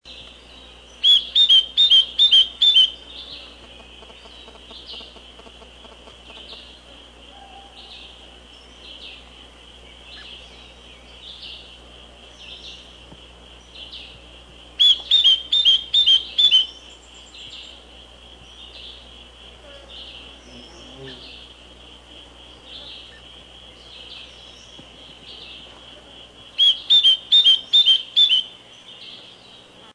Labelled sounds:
Willis's Antbird (Cercomacroides laeta)
- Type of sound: song
- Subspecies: sabinoi
- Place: Rio Formoso, Rio Formoso, Pernambuco, Brazil
- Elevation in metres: 10
- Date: 2007-01-16 09:30